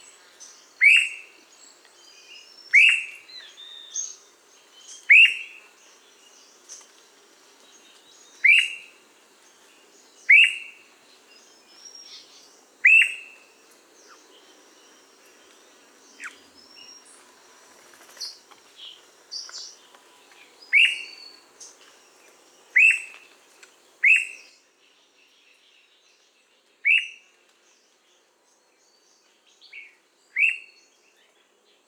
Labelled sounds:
Greater Necklaced Laughingthrush (Pterorhinus pectoralis)
- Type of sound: call
- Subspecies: picticollis
- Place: Pak Sha O, Sai Kung District, New Territories, Hong Kong, China
- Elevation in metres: 70
- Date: 2021-11-17 09:30
- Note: Evergreen broadleaf secondary woodland. Normalised, 8dB NR, 12dB HP 500hz